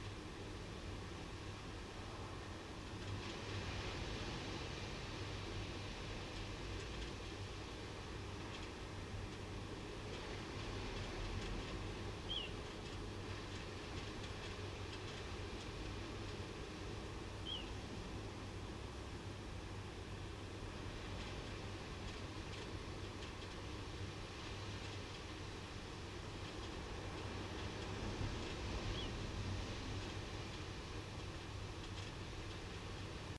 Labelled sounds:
Little Ringed Plover (Charadrius dubius)